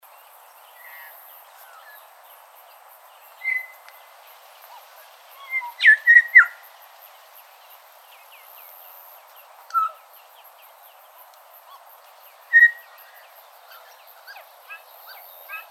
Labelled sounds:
New Zealand Bellbird (Anthornis melanura)
- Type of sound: call, song
- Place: Banks Pensinsula, S side near Little Creek, South Island, New Zealand
- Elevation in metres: 400
- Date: 2010-03-08 12:40
- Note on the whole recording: Natural song and calls of male in pasture and hedge habitat. Bird unseen